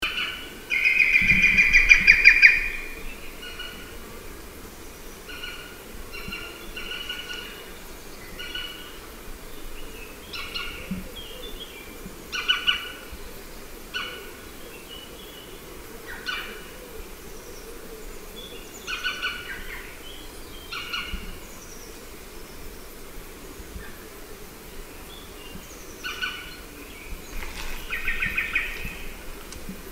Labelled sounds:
European Green Woodpecker (Picus viridis)
- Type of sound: call, song
- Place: Bocchigliero, Province of Cosenza, Calabria, Italy
- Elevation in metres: 950
- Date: 2013-07-04 08:00